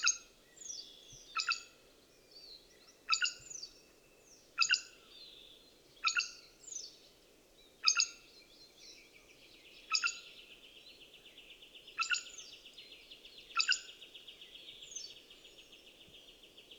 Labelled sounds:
Great Grey Shrike (Lanius excubitor)
- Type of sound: song